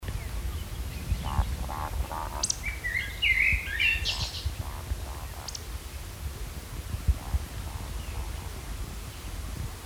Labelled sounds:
Eurasian Woodcock (Scolopax rusticola)
- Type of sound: flight song
- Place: Sweden Hallands Väderö, Sweden
- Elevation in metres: 10
- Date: 2011-05-02